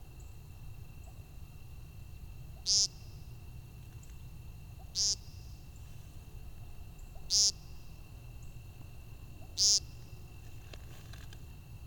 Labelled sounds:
American Woodcock (Scolopax minor)
- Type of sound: call
- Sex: male
- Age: adult
- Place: Starthistle Farm, Grimes County, Texas, United States
- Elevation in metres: 70
- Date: 1994-01-26 18:00
- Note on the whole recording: Too shorten the recording, I removed two long gaps between bouts of calling